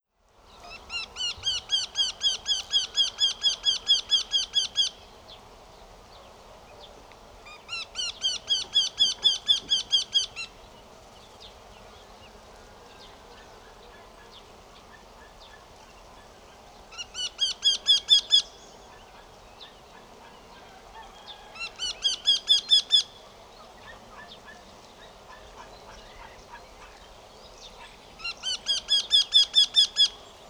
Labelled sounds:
Eurasian Wryneck (Jynx torquilla)
- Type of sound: song
- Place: Il'nytsya, Irshavs'kyi district, Zakarpattia Oblast, Ukraine
- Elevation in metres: 260
- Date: 2023-05-04 10:45